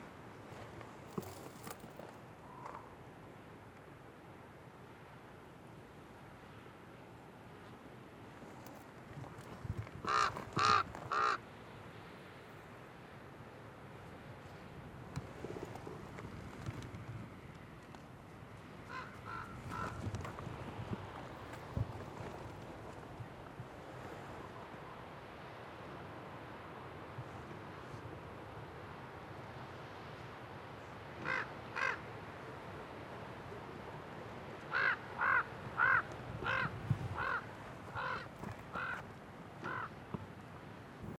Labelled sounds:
Northern Raven (Corvus corax)
- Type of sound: call